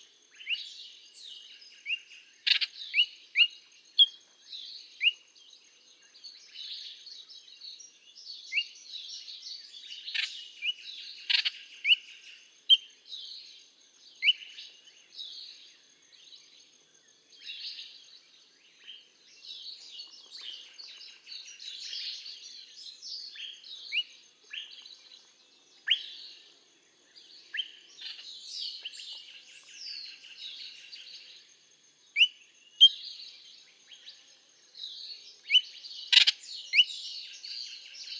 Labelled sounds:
Streak-backed Oriole (Icterus pustulatus)
- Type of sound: dawn song